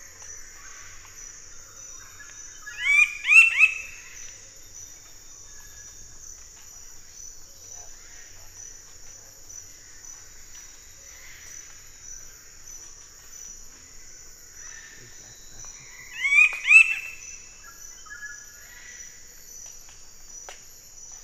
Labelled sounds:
Blue-black Kingfisher (Todiramphus nigrocyaneus)
- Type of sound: call